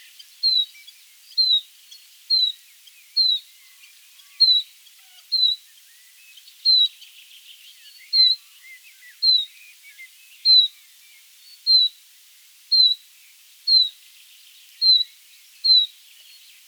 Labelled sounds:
Mountain Chiffchaff (Phylloscopus sindianus)
- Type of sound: alarm call, call
- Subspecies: lorenzii
- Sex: female, male
- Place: Mtskheta-Mtianeti, Georgia
- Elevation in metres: 1000
- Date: 2019-06-05 18:00
- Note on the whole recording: long series of calls (alarm calls) given by two birds carrying food